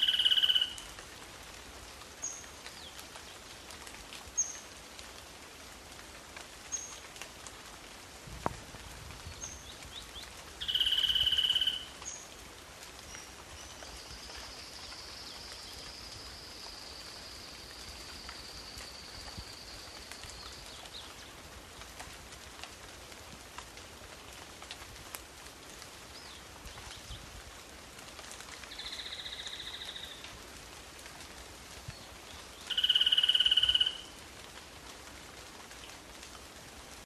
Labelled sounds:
Chusquea Tapaculo (Scytalopus parkeri)
- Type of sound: song